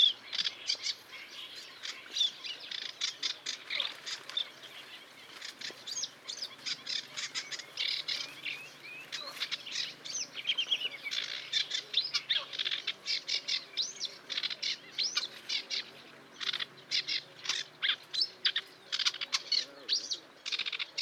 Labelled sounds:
Eurasian Reed Warbler (Acrocephalus scirpaceus)
- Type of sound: song